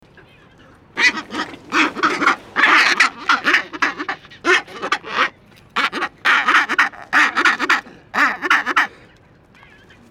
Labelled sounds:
Chinstrap Penguin (Pygoscelis antarcticus)
- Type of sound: call
- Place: Half Moon Island, South Shetland Islands, Antarctica
- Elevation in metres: 0
- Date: 2015-02-19 09:50
- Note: natural vocalization; calls from a single adult bird at close range, given as it was walking from the ocean towards the nesting colony